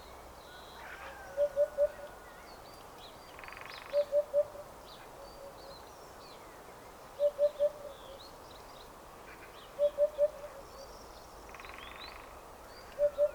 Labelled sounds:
Eurasian Hoopoe (Upupa epops)
- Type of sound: song